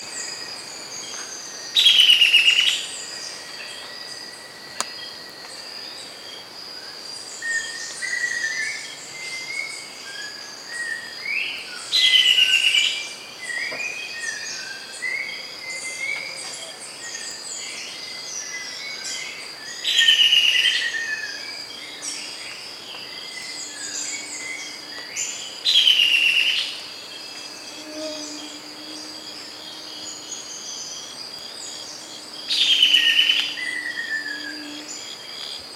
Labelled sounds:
Red-billed Scythebill (Campylorhamphus trochilirostris)
- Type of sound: song
- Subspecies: venezuelensis
- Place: Obra la Toma, Tachira, Venezuela
- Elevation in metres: 1100
- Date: 2000-08-03 07:30
- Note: ID certainty 100%. (Archiv. tape 115 side A track 39 seq. A)